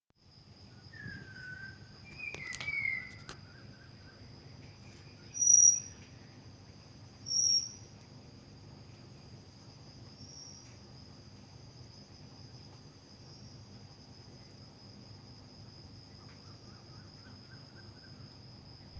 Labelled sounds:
Malabar Whistling Thrush (Myophonus horsfieldii)
- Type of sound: call, flight call, song
- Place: Bardez (near Penha de França), North Goa, Goa, India
- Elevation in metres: 40
- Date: 2018-11-10 06:07
- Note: Bird not seen at the time of recording but seen and heard before on multiple occasions